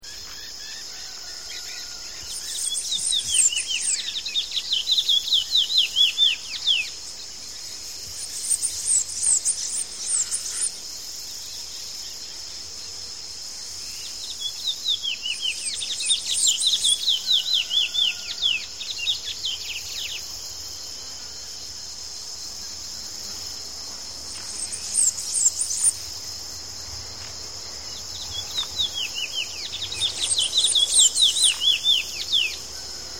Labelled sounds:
Chestnut-bellied Seed Finch (Sporophila angolensis)
- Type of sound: song
- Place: Buena Vista, Santa Cruz, Bolivia
- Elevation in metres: 325
- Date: 1994-12-09 9:00